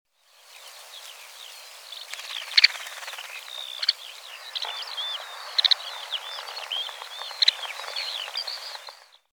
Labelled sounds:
Lapland Longspur (Calcarius lapponicus)
- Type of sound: flight call
- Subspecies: lapponicus
- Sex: male
- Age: adult
- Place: Rubha Thairbeirt, Ros an Ear, Na Gaidhealtachd, Scotland, United Kingdom
- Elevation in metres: 10
- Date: 2021-04-14 16:06
- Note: Migrant male taking off and trilling from the air